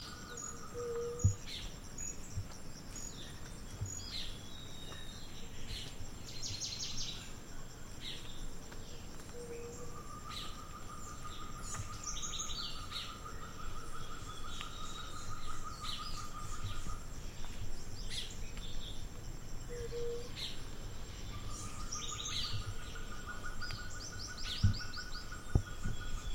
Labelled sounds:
White-tipped Dove (Leptotila verreauxi)
- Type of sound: song
- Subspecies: decolor
- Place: Reserva Ayampe (Fundación de Conservación Jocotoco), Refugio del Colibrí, Manabí, Ecuador
- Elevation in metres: 20
- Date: 2020-02-15 09:04